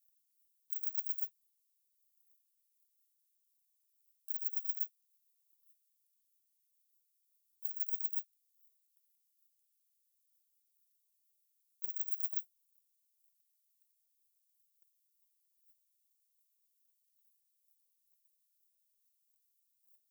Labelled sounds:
French Mountain Bush-cricket (Antaxius sorrezensis)
- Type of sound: calling song
- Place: Arrondissement de Florac (near Saint-Étienne-Vallée-Française), Lozère, Occitanie, France
- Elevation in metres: 600
- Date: 2022-09-23 23:00